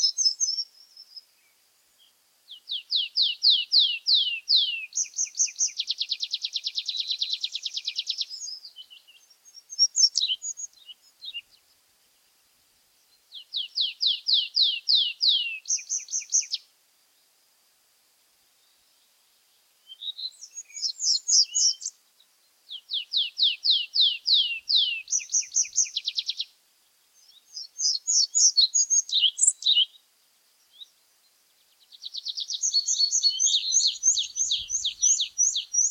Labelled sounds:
Semicollared Flycatcher (Ficedula semitorquata)
- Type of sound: song